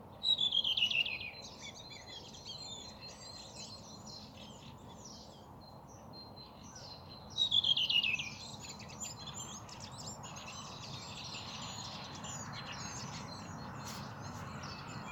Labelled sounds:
Redwing (Turdus iliacus)
- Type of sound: song
- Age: adult
- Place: Pihlajamäki, Helsinki, Uusimaa, Finland
- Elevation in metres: 20
- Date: 2020-04-11 06:30